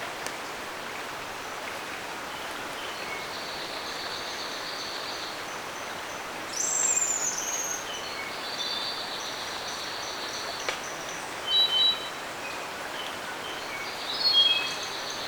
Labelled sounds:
Spotted Barbtail (Premnoplex brunnescens)
- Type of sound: song